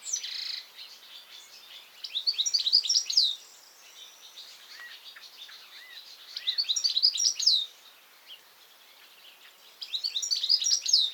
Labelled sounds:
European Goldfinch (Carduelis carduelis)